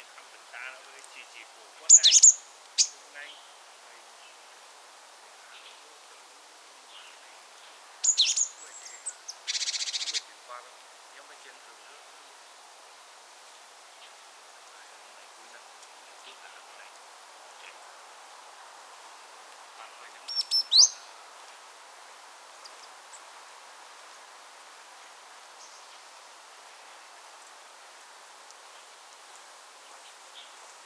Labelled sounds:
Japanese Tit (Parus minor)